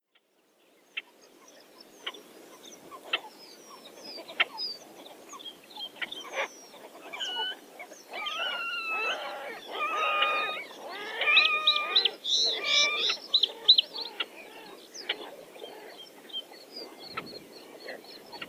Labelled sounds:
Red-necked Grebe (Podiceps grisegena)
- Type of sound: call
- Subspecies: grisegena
- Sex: female, male
- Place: Zhanteke lake, Aqmola province, Kazakhstan
- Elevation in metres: 340
- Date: 2013-05-04 07:00